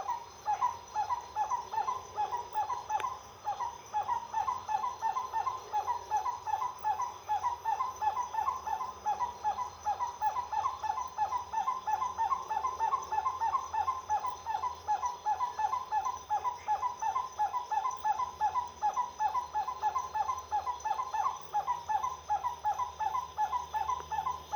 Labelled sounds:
Spot-winged Wood Quail (Odontophorus capueira)